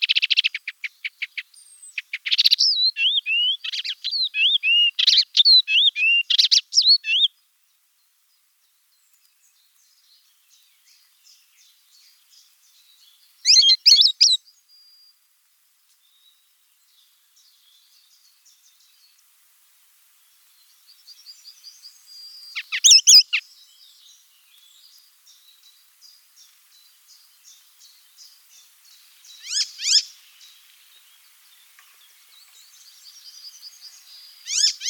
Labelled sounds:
Icterine Warbler (Hippolais icterina)
- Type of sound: song